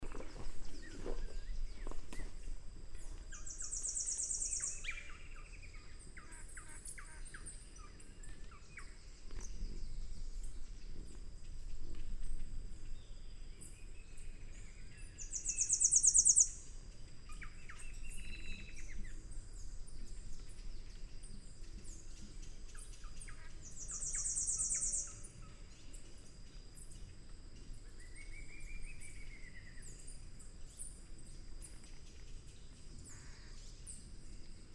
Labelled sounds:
Temminck's Seedeater (Sporophila falcirostris)
- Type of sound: song
- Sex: male
- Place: Paratí. Patrimônio, Brazil
- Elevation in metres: 50
- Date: 2003-11-10 08:16
- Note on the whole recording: humid forest - adult male, moving around rapidly in mid- and upper-story